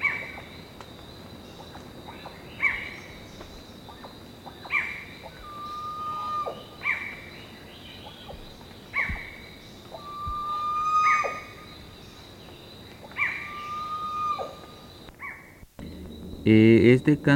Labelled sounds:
Cauca Guan (Penelope perspicax)